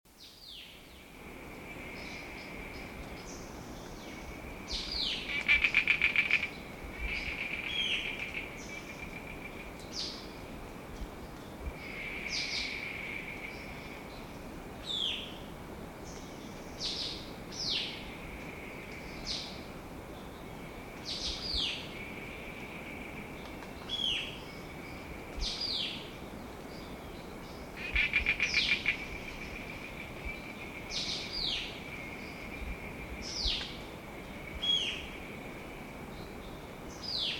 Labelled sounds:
White-capped Tanager (Sericossypha albocristata)
- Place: Vereda Carrizal, Sisavita, Colombia
- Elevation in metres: 2400
- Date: 2002-03-22